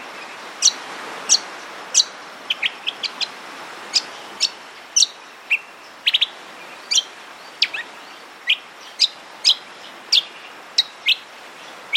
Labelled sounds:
Brown Honeyeater (Lichmera indistincta)
- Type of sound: call, song
- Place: Nightcliff, Northern Territory, Australia
- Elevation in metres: 4
- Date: 2013-04-22 06:30
- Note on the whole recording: Recording before and at dawn